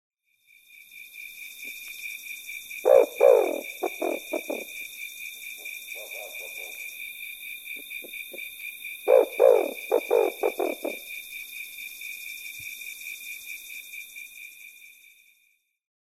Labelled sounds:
Rusty-barred Owl (Strix hylophila)
- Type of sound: song
- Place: Santo Antonio do Pinhal, São Paulo State, Brazil
- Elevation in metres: 1300
- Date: 2012-04-06 19:30